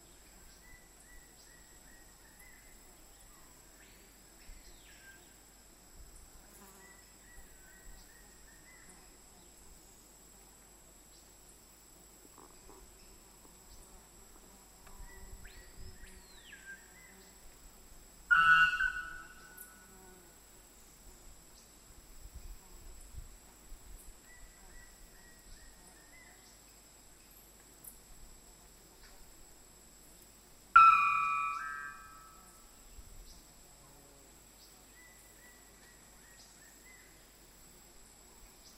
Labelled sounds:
White Bellbird (Procnias albus)
- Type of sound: song